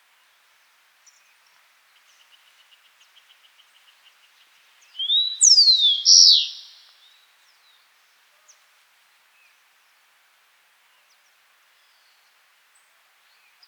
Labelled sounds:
Rufous-collared Sparrow (Zonotrichia capensis)
- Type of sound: song